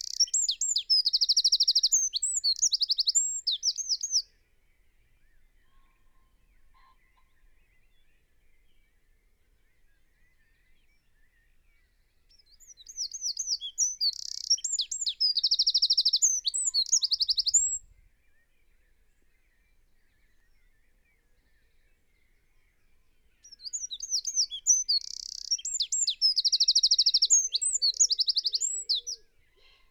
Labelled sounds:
Eurasian Wren (Troglodytes troglodytes)
- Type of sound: song